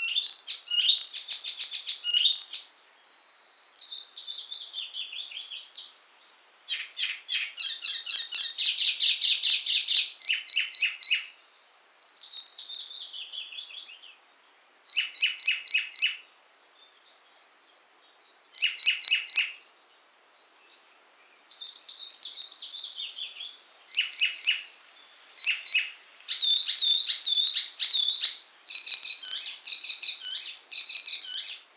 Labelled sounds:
Icterine Warbler (Hippolais icterina)